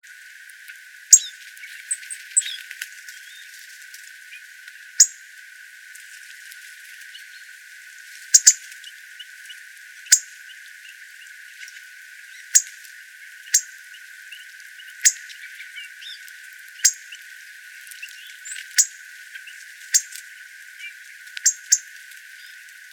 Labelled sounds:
Hawfinch (Coccothraustes coccothraustes)
- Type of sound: call
- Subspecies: coccothraustes
- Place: Cheboksary, gorod Cheboksary, Республика Чувашская - Чувашия, Russian Federation
- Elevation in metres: 190
- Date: 2014-12-16 11:00